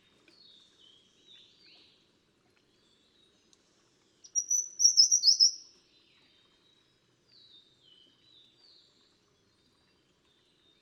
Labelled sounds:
Taiwan Cupwing (Pnoepyga formosana)
- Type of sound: song